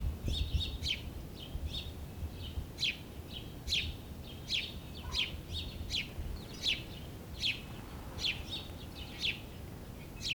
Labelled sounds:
House Sparrow (Passer domesticus)
- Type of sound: call
- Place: Cut Bank, Glacier County, Montana, United States
- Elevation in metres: 1100
- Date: 2016-07-30 10:04